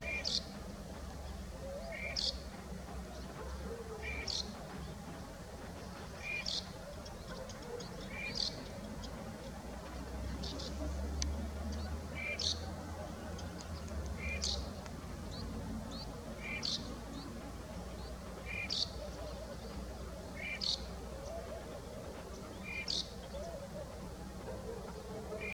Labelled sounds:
Great Grey Shrike (Lanius excubitor)
- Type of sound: song
- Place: Djanet, Wilaya d'Illizi, Algeria
- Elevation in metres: 1000
- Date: 2018-12-09 08:00